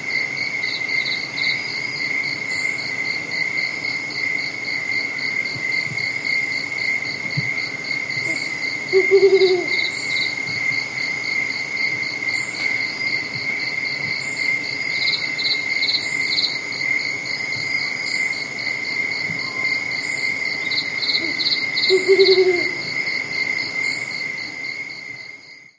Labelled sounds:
Brown Wood Owl (Strix leptogrammica)
- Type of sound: song